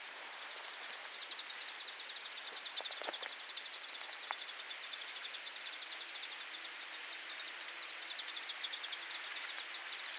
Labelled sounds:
White-browed Chat-Tyrant (Ochthoeca leucophrys)
- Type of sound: call